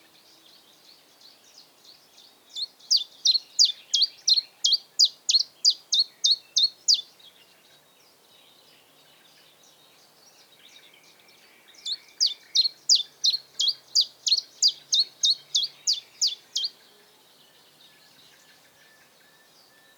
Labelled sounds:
Common Chiffchaff (Phylloscopus collybita)
- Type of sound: song